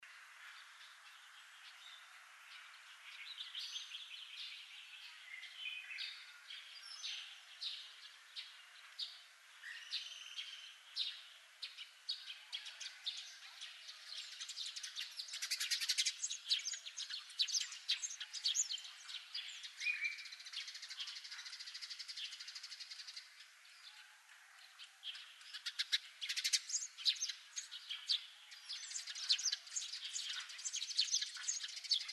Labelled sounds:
Eurasian Tree Sparrow (Passer montanus)
- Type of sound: call, song
- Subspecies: saturatus
- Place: Tianlin Community, Shanghai, China
- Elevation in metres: 10
- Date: 2022-04-19 09:00